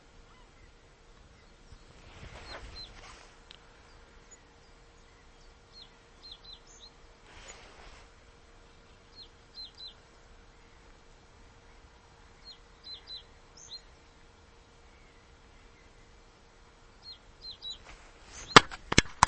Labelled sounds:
Common Reed Bunting (Emberiza schoeniclus)
- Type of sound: song
- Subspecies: schoeniclus
- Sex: male
- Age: adult
- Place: Gmina Zator (near Rudze), Oświęcim County, Małopolskie, Poland
- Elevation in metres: 220
- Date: 2021-04-25 09:43